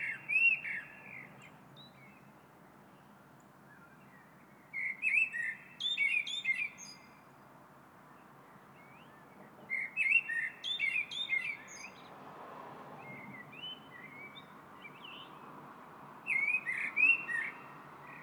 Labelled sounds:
Common Blackbird (Turdus merula)